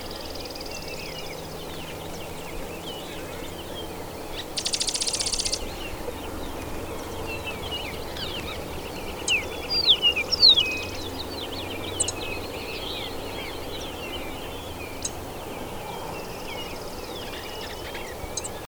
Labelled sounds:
Striped Sparrow (Oriturus superciliosus)
- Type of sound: call